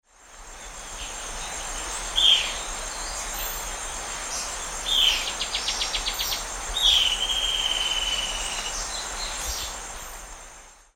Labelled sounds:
Streak-headed Woodcreeper (Lepidocolaptes souleyetii)
- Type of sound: call, song
- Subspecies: esmeraldae
- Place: Esmeraldas: Playa de Oro, village and vicinity, Río Santiago, Ecuador
- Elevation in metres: 60
- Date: 1997-04-12